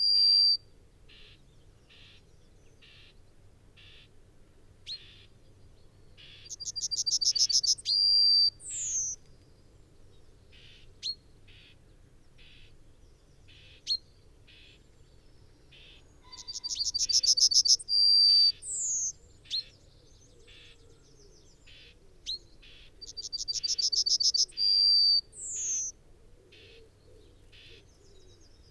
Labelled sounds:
Yellowhammer (Emberiza citrinella)
- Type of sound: song